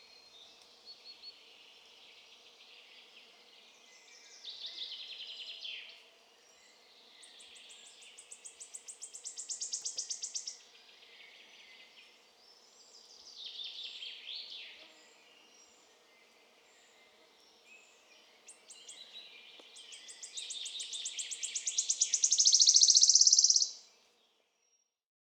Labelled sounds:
Wood Warbler (Phylloscopus sibilatrix)
- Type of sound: song